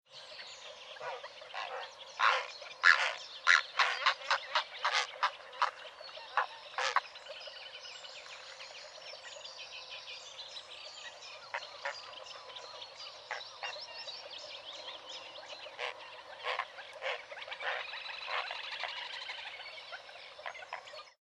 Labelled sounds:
Grey Heron (Ardea cinerea)
- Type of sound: call
- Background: Tjiftjaf)
- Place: De Biesbosch, Noord-Brabant, Netherlands
- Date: 2008-05-10 08:05
- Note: Two birds landing